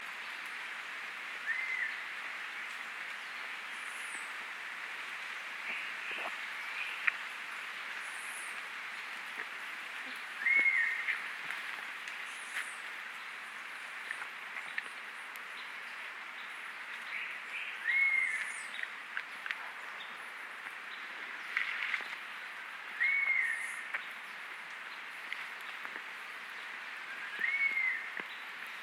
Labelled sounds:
Black Hawk-Eagle (Spizaetus tyrannus)
- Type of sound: song
- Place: Itatiaia, Rio de Janeiro, Brazil
- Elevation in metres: 1500
- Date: 2012-09-08 09:30